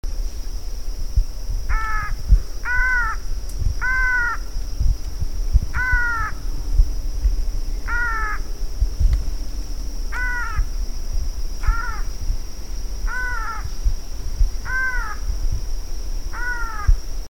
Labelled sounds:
Variable Antshrike (Thamnophilus caerulescens)
- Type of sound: call
- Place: PROCOSARA, PN San Rafael, Paraguay
- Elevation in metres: 300
- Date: 2007-03-20
- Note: pair male calling at high intensity. score for whole recording. intense contact calling